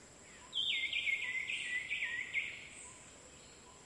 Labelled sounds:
African Emerald Cuckoo (Chrysococcyx cupreus)
- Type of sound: song
- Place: Parc National du Banco, Ivory Coast
- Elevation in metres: 30
- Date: 2016-12-19 11:30
- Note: Unusual song for that species, given in that case every 3-5 minutes by the same individual for a long period of time. Usual song not heard